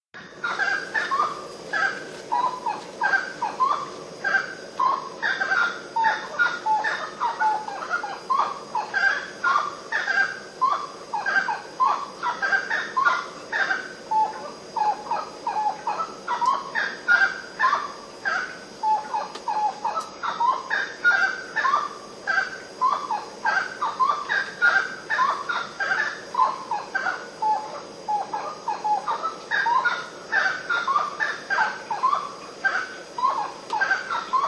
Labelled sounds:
Grey-cowled Wood Rail (Aramides cajaneus)
- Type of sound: song
- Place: Estufa 2, Ubatuba, São Paulo, Brazil
- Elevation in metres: 10
- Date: 2016-05-04 05:44
- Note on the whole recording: Um casal iniciou o dueto muito antes do dia clarear , ainda estava totalmente escuro . A gravação foi feita do meu antigo quintal , na borda da mata pantanosa de restinga . Não houve nenhum contato visual , pois como já disse , era madrugada e as aves cantavam à distância de cerca de 20 metros . Som natural , sem o uso de playback